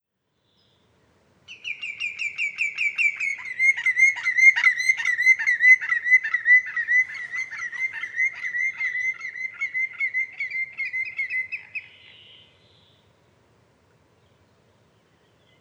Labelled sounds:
Common Greenshank (Tringa nebularia)
- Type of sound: song
- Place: Kylören, Västerbottens län, Sweden
- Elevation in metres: 0
- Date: 2022-05-07 19:00